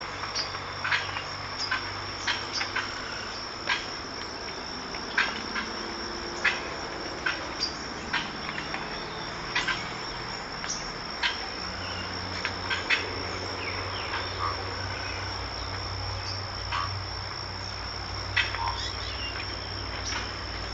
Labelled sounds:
Crested Oropendola (Psarocolius decumanus)
- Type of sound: call
- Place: Bolívar, Barinas, Venezuela
- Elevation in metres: 800
- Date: 2011-03-01 12:00